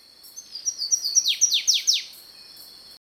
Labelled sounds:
Flavescent Warbler (Myiothlypis flaveola)
- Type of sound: song
- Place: Morro do Pilar, Minas Gerais, Brazil
- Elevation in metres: 550
- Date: 2013-12-12 08:00